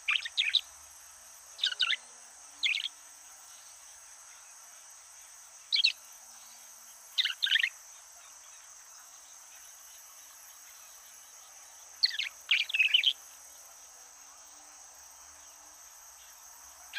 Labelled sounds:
Loggerhead Shrike (Lanius ludovicianus)
- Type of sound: song